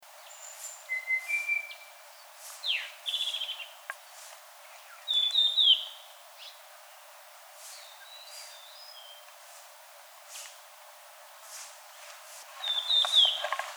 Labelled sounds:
Brown-chested Jungle Flycatcher (Cyornis brunneatus)
- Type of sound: song
- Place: 梅家坞 (near Hangzhou Shi), Zhejiang Sheng, China
- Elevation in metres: 120
- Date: 2012-05-29 08:30